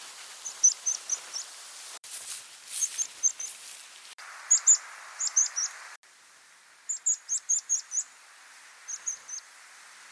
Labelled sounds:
Meadow Pipit (Anthus pratensis)
- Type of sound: flight call
- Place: Morieux, Côtes-d'Armor, Bretagne, France
- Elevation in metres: 10
- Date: 2021-01-20 12:00